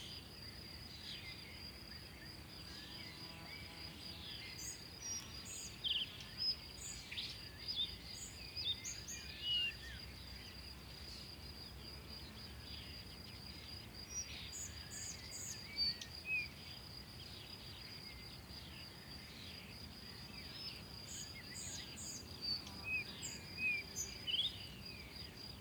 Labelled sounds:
Collared Flycatcher (Ficedula albicollis)